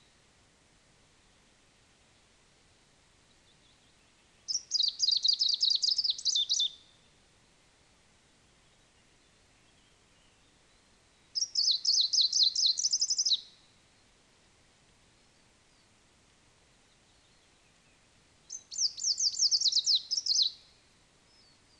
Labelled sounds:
Greenish Warbler (Phylloscopus trochiloides)
- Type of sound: song